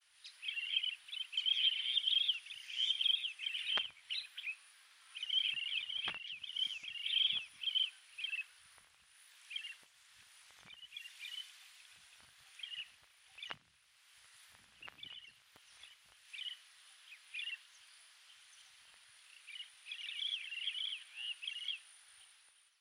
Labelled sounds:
White-throated Bee-eater (Merops albicollis)
- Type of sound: call
- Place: Plaine du Sô, Abomey-Calavi, Benin
- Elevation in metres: 0
- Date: 2014-11-30 11:00